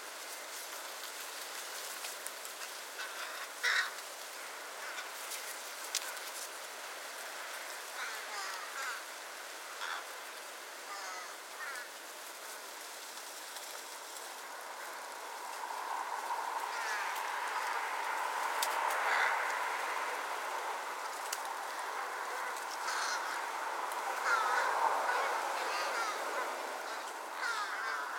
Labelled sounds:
American Crow (Corvus brachyrhynchos)
- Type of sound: call